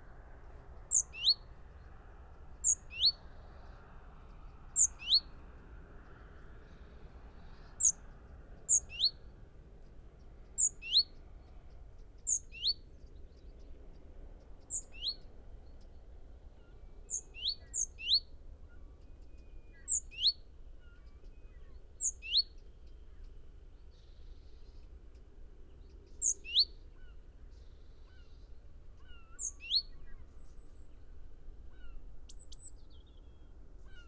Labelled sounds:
Great Tit (Parus major)
- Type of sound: call